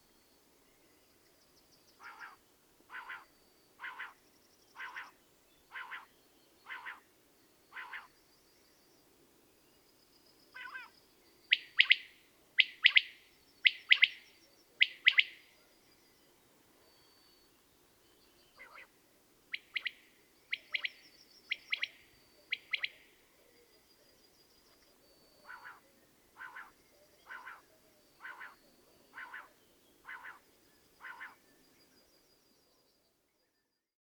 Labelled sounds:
Common Quail (Coturnix coturnix)